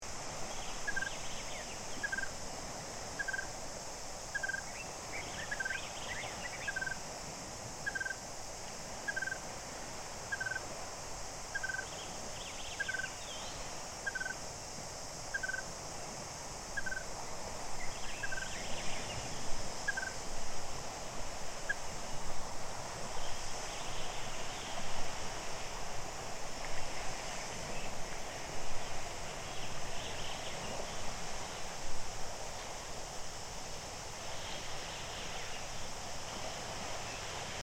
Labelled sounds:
Red-fronted Tinkerbird (Pogoniulus pusillus)
- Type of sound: song
- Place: Tent with a view' lodge, Saadani, Tanzania
- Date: 2008-01-06
- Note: This type of song is heard of other tinkerbird species as well, like Yellow-fronted Tinkerbird. Not always mentioned in bird guides